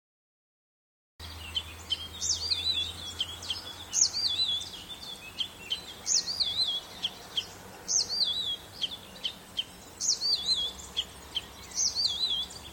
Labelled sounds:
Blyth's Reed Warbler (Acrocephalus dumetorum)
- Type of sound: song
- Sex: male
- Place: Łukta, Ostróda County, Warmińsko-mazurskie, Poland
- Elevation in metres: 90
- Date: 2013-05-20 06:00
- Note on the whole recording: Smartphone HTC desire HD